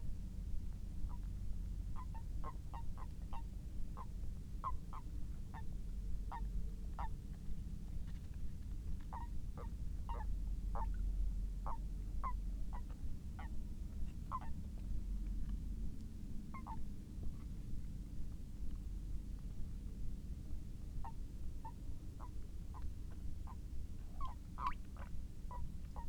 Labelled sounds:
Common Toad (Bufo bufo)
- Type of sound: advertisement call